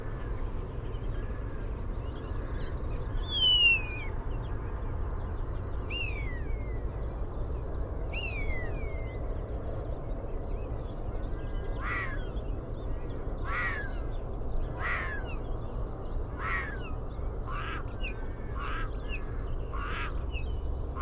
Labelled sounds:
Common Starling (Sturnus vulgaris)
- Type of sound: imitation, song, mimicry/imitation
- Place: Ireland (near Buttevant), Cork, County Cork, Ireland
- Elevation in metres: 90
- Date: 2021-04-13 09:00